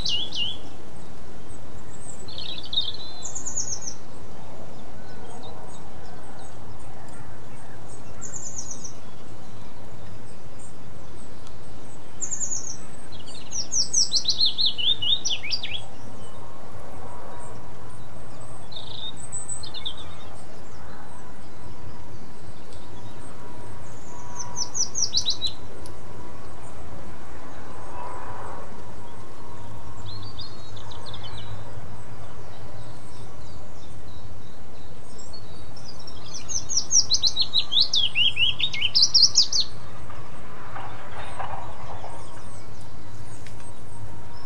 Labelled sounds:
Willow Warbler (Phylloscopus trochilus)
- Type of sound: song